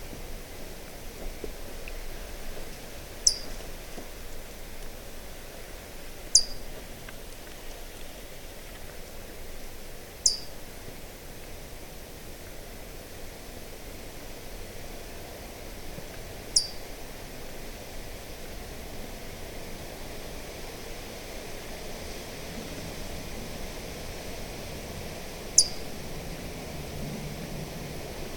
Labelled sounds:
California Towhee (Melozone crissalis)
- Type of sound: call